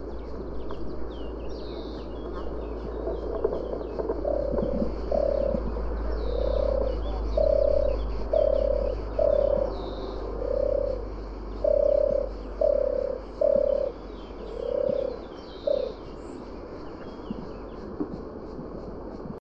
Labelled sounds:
European Turtle Dove (Streptopelia turtur)
- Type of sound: song